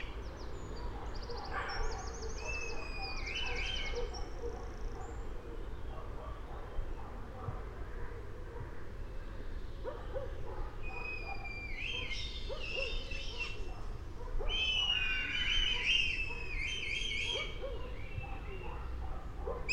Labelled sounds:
Red Kite (Milvus milvus)
- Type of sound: call